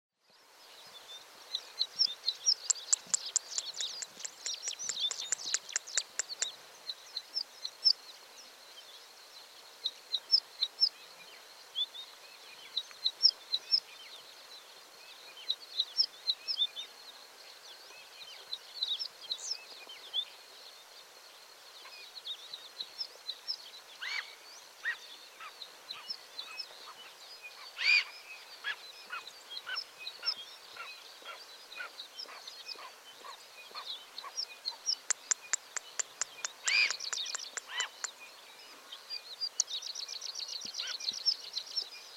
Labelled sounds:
Wing-snapping Cisticola (Cisticola ayresii)